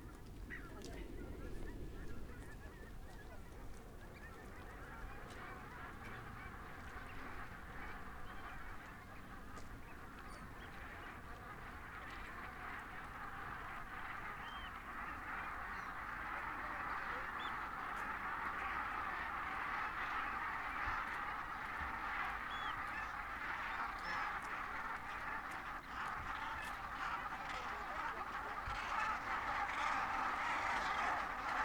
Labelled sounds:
Brant Goose (Branta bernicla)